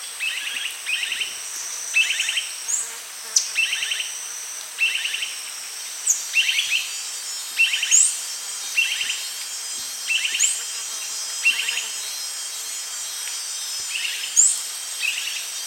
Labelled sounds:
Yellow-throated Flycatcher (Conopias parvus)
- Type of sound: song